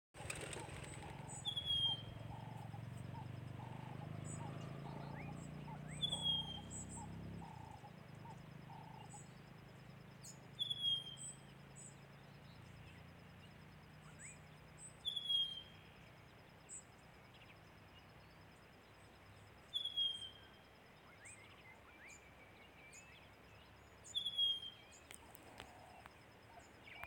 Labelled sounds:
Rosy-patched Bushshrike (Telophorus cruentus)
- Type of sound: song
- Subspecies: cathemagmenus
- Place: oljoro arusha, Tanzania
- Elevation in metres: 1000
- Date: 2020-02-14 10:20
- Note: a bird calling on top of a small bush